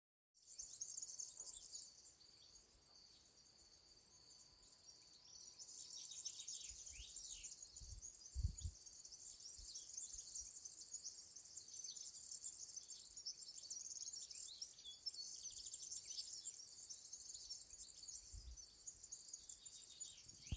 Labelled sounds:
European Serin (Serinus serinus)
- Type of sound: song
- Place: Casali del Manco, Provincia di Cosenza, Calabria, Italy
- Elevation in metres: 1300
- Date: 2020-05-22 18:25